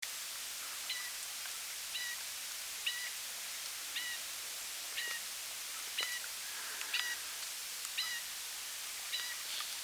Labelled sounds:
Great Grey Shrike (Lanius excubitor)
- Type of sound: song
- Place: Lubczyna, Western Pomerania, Poland
- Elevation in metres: 0
- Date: 2018-03-25 13:00